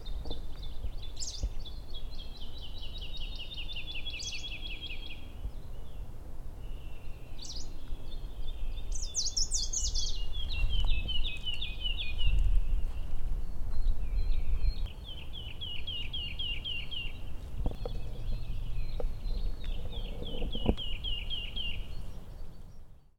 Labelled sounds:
Woodlark (Lullula arborea)
- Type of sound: song